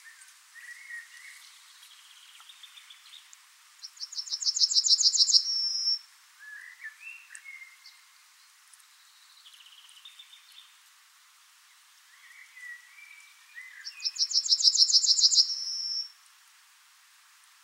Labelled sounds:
Yellowhammer (Emberiza citrinella)
- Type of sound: song